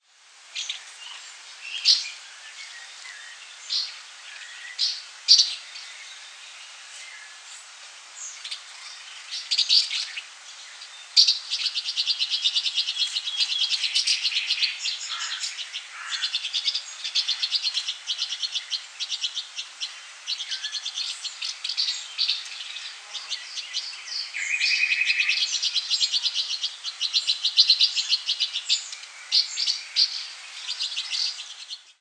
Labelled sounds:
Common House Martin (Delichon urbicum)
- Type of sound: call
- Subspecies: meridionale
- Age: adult
- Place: Chimgon, Bustonlik tumani, Toshkent Viloyati, Uzbekistan
- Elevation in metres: 1400
- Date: 2015-05-20 10:30